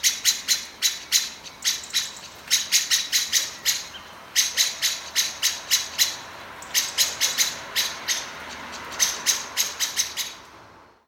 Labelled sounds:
Common Blackbird (Turdus merula)
- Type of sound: song